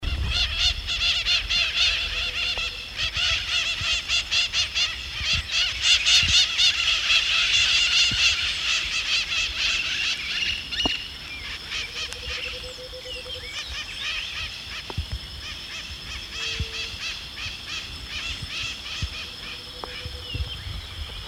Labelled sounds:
White-eyed Parakeet (Psittacara leucophthalmus)
- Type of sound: flight call
- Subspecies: callogenys
- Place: Zamora-Chinchipe: SE Zumba: turnoff to Chito on La Chonta - El Chorro road, Ecuador
- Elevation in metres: 1100
- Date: 2004-02-12 07:30
- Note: Flock. Dry forest